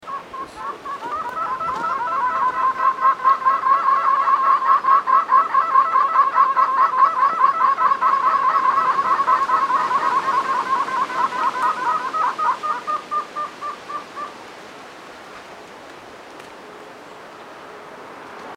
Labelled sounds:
Prong-billed Barbet (Semnornis frantzii)
- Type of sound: song
- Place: Provincia de Cartago, Costa Rica
- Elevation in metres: 2400
- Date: 2019-07-23 07:00